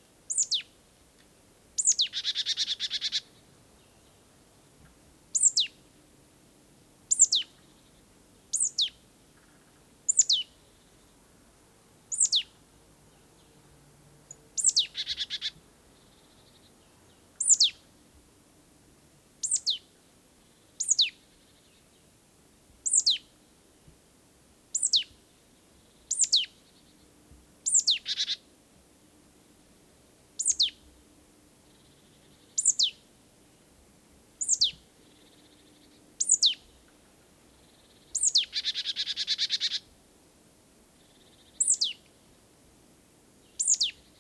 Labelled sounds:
Marsh Tit (Poecile palustris)
- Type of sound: call